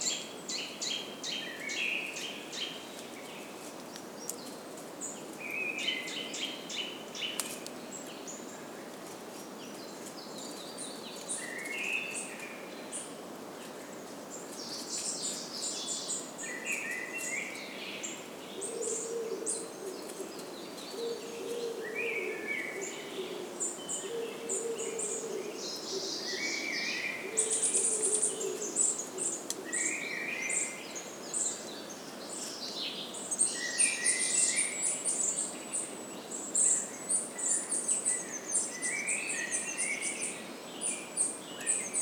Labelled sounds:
Common Wood Pigeon (Columba palumbus)
- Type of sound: song